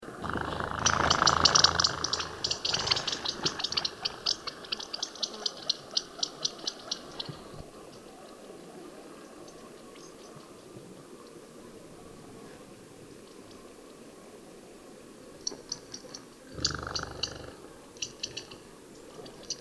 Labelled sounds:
California Quail (Callipepla californica)
- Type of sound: call
- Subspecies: californica
- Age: adult
- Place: Mike's Sky Rancho, Sierra San Pedro Martir, Baja California, Mexico
- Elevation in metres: 1200
- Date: 2021-05-18 11:35
- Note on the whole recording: several flushes by parts of a covey flushing from the ground and flying farther back into the chaparral; a.k.a. C. c. plumbea; interval shortened at 0:15 to remove a partial annotation